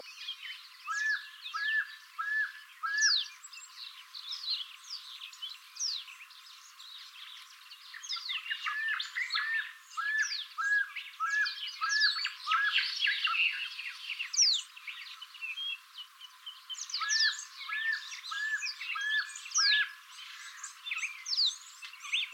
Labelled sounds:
Common Scimitarbill (Rhinopomastus cyanomelas)
- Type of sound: call
- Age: adult
- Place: Ditsobotla Local Municipality, Ngaka Modiri Molema, North West, South Africa
- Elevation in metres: 1500
- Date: 2020-08-21 10:30
- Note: Calling from stand of Bluegum trees